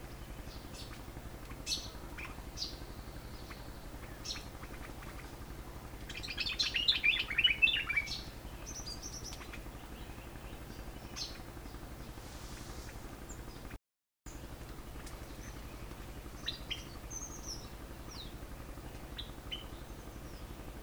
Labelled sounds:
Common Bulbul (Pycnonotus barbatus)